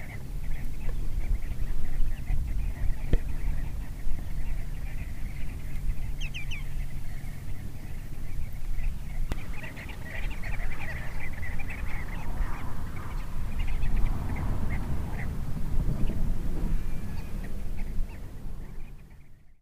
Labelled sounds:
Chestnut-bellied Sandgrouse (Pterocles exustus)
- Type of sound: flight call